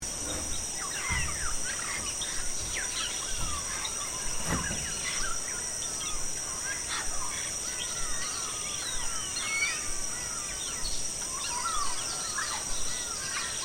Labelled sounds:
Grey Parrot (Psittacus erithacus)
- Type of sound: song
- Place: Lobeke National Park, Gran Savanna, platform, Cameroon
- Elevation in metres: 400
- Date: 2019-03-14 16:30
- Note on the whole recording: Same group as XC492336, some minutes later